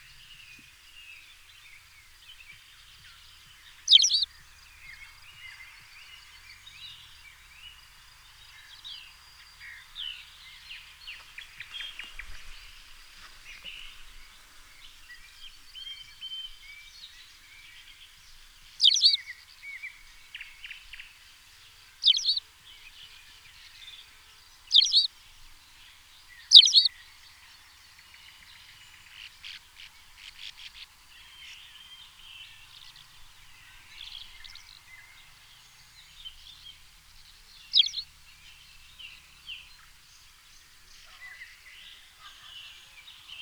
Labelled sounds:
Tawny Pipit (Anthus campestris)
- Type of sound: song